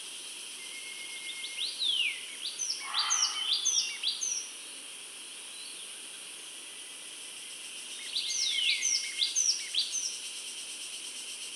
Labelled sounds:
Yellow Tit (Machlolophus holsti)
- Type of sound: song